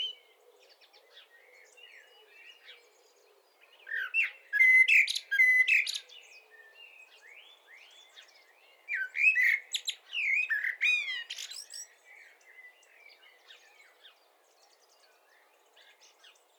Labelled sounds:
Common Blackbird (Turdus merula)